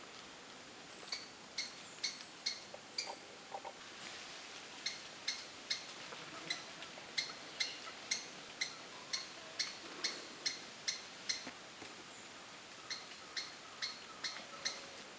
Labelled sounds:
Helmeted Pygmy Tyrant (Lophotriccus galeatus)
- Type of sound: call
- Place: Porto Franco, Maranhão Ecopousada Brasil, Brazil
- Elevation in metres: 280
- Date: 2022-12-07 10:14